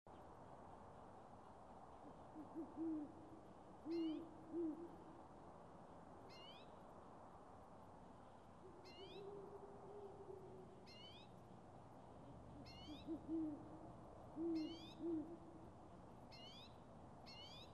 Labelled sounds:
Great Horned Owl (Bubo virginianus)
- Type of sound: call
- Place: 2 Stoney Creek Road, Healy, Alaska, United States
- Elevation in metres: 420
- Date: 2012-03-30 19:31